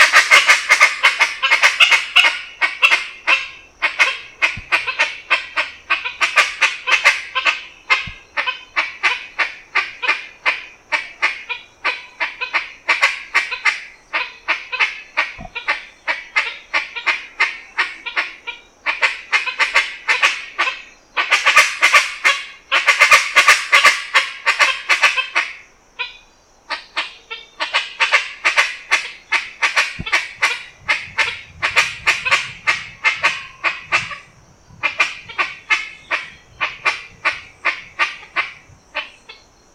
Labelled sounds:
Scaled Chachalaca (Ortalis squamata)